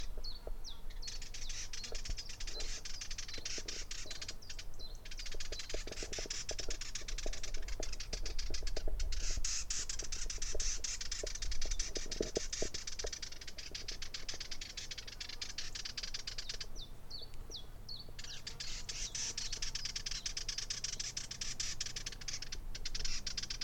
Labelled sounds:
Sardinian Warbler (Curruca melanocephala)
- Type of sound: call
- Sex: male
- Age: adult
- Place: Monte Circeo, Italy
- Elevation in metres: 380
- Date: 2023-03-25 09:00